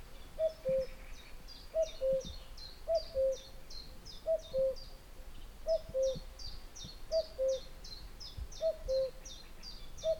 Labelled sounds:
Common Cuckoo (Cuculus canorus)
- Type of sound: song